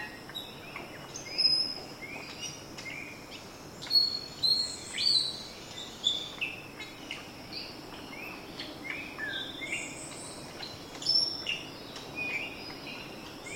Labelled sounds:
Coleto (Sarcops calvus)
- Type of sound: song